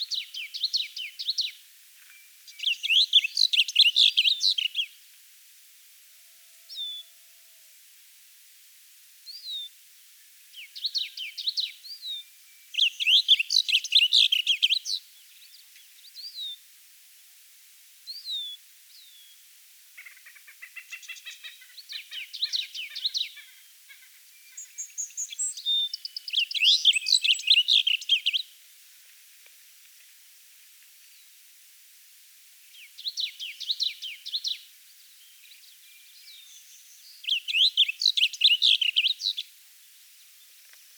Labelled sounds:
Blue Grosbeak (Passerina caerulea)
- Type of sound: song